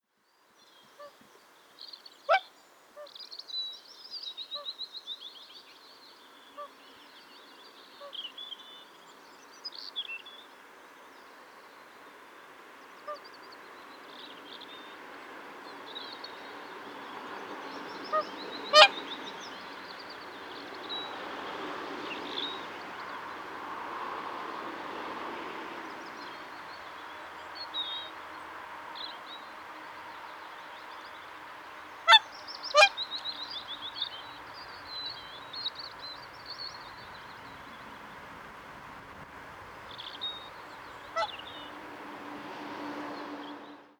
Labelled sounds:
Whooper Swan (Cygnus cygnus)
- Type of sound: call
- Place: Ulsváhke, Hamarøy, Nordland, Norway
- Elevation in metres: 220
- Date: 2021-06-08 16:30
- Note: Pair in breeding territory